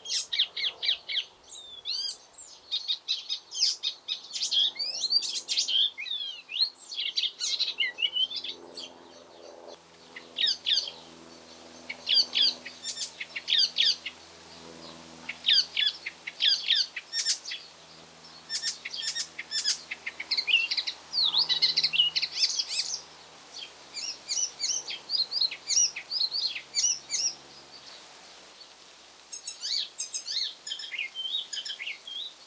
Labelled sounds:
Icterine Warbler (Hippolais icterina)
- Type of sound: song